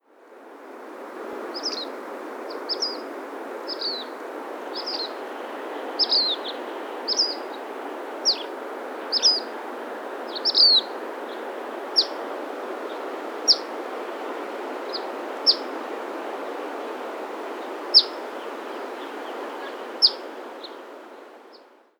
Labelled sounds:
Black Phoebe (Sayornis nigricans)
- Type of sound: call, song
- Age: adult
- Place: Los Osos, Montana de Oro Campground, San Luis Obispo County, California, United States
- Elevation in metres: 20
- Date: 2021-02-06 9:27
- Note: Song at beginning, and Tew notes at 0:11.68. Bird was in flight. (Sennheiser ME62 omni mic, 24 inch Roché parabola, Marantz PMD 661)